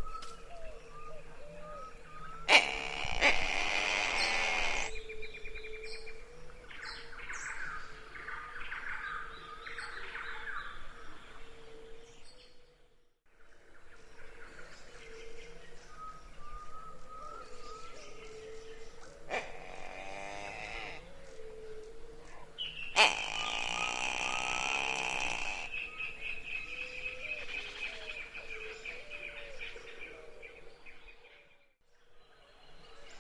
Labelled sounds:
Black-collared Hawk (Busarellus nigricollis)
- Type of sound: call